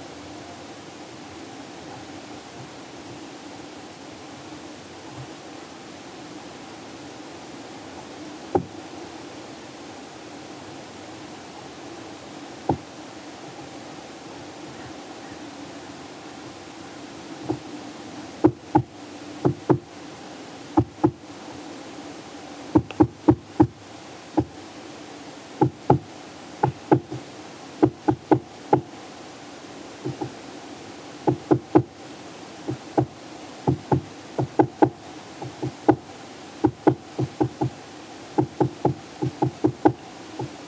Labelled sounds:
Black Woodpecker (Dryocopus martius)
- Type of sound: drumming